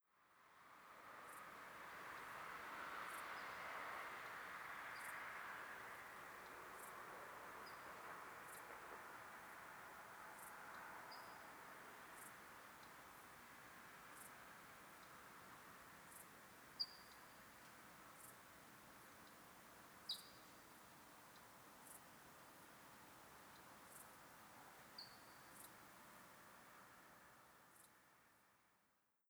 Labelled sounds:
Ortolan Bunting (Emberiza hortulana)
- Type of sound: nocturnal flight call
- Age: adult
- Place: Hochdorf / Enz, Baden-Württemberg, Germany
- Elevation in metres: 360
- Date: 2023-09-11 05:04
- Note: Nocturnal migration over village. Volume +20 dB, HPF 3000 Hz 6 dB